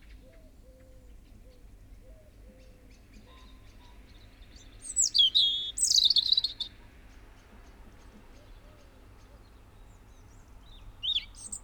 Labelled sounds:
European Robin (Erithacus rubecula)
- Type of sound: song